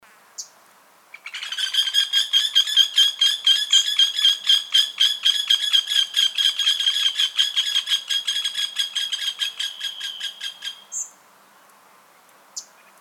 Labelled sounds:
Nubian Woodpecker (Campethera nubica)
- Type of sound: song
- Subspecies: nubica
- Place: Sagala Lodge, Tsavo West, Kenya
- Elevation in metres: 600
- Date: 2018-12-02 10:53